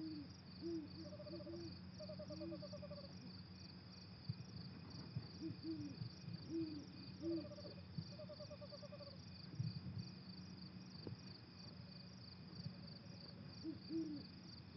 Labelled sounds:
Western Screech Owl (Megascops kennicottii)
- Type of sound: song